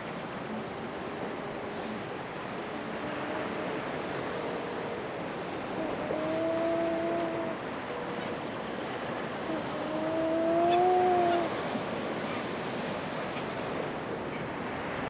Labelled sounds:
Wedge-tailed Shearwater (Ardenna pacifica)
- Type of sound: call